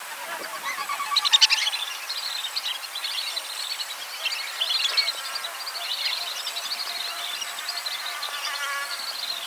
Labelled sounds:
Wandering Whistling Duck (Dendrocygna arcuata)
- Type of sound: call
- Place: Wayau, Indonesia
- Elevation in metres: 3
- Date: 2019-08-29 11:01